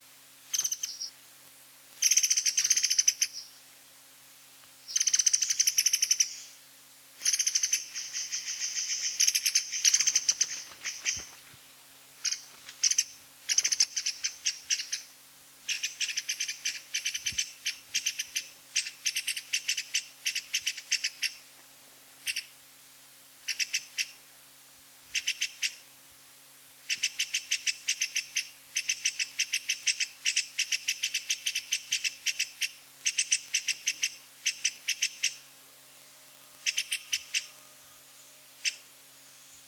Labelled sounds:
Rufous Sibia (Heterophasia capistrata)
- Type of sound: call
- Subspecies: nigriceps
- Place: Mount Pulchowki, central region, Nepal
- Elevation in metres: 1830
- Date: 1986-12-26 15:00
- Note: calls of two birds